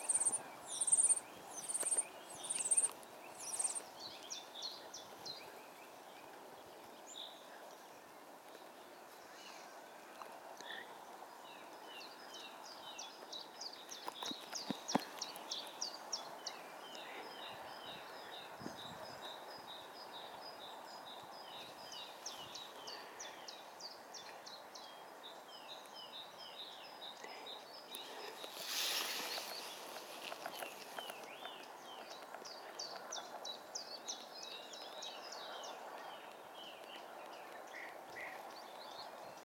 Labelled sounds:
Willow Warbler (Phylloscopus trochilus)
- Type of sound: song